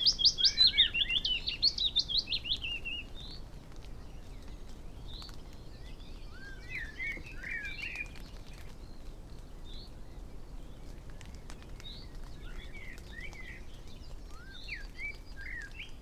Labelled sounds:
Willow Warbler (Phylloscopus trochilus)
- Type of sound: song